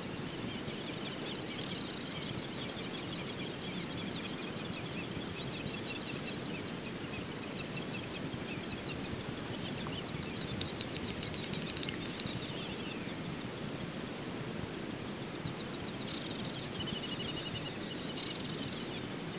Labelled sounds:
Great Snipe (Gallinago media)
- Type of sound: song